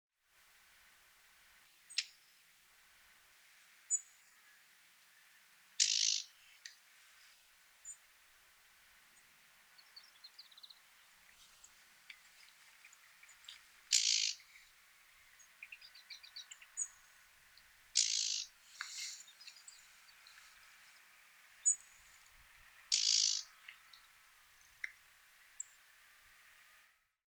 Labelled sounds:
Blyth's Reed Warbler (Acrocephalus dumetorum)
- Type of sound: alarm call, call
- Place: De Cocksdorp, Texel, North Holland, Netherlands
- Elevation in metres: 0
- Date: 2013-10-15 07:45